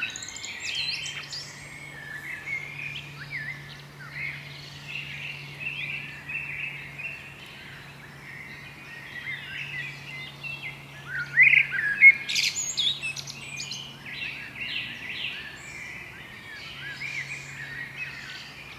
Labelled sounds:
Common Blackbird (Turdus merula)
- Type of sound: song